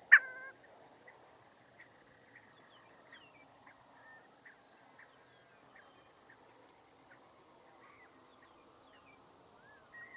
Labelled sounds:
Scaled Quail (Callipepla squamata)